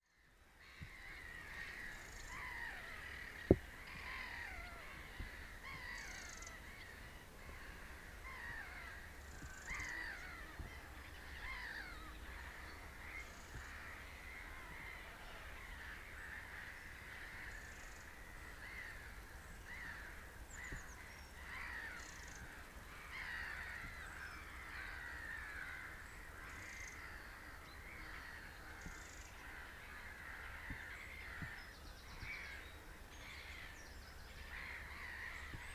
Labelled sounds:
Black-headed Gull (Chroicocephalus ridibundus)
- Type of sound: call
- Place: Corbally Bay, Lough Neagh, United Kingdom
- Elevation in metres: 10
- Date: 2020-07-21 12:00
- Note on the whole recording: Calls from rather distant birds at small breeding island, just offshore at S end of Corbally Bay / just N of Langford